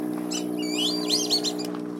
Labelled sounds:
Black-bellied Whistling Duck (Dendrocygna autumnalis)
- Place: Great meadows National Refuge Concord unit, United States
- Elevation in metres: 37
- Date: 2012-07-15